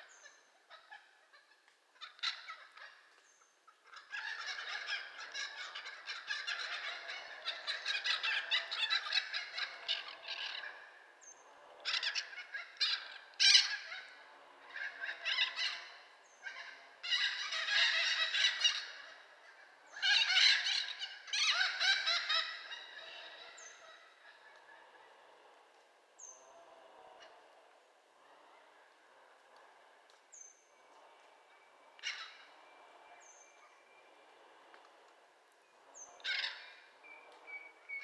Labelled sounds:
Eared Quetzal (Euptilotis neoxenus)
- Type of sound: song